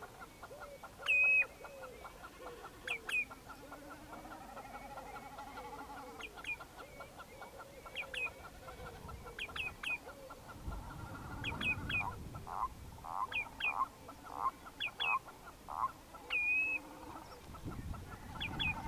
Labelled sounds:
Common Redshank (Tringa totanus)
- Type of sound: call